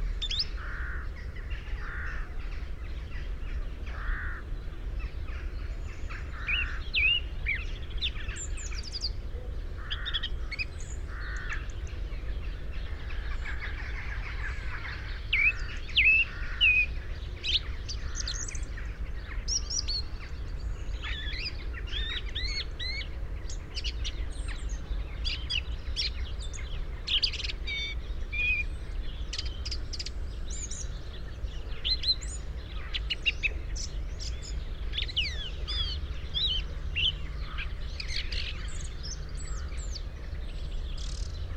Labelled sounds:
Song Thrush (Turdus philomelos)
- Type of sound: song